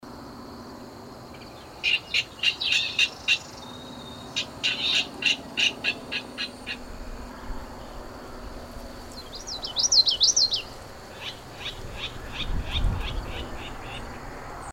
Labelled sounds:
Virginia Rail (Rallus limicola)
- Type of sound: call
- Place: Salt River - Base and Meridian Wildlife Area, Maricopa County, Arizona, United States
- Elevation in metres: 280
- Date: 2014-07-17 05:59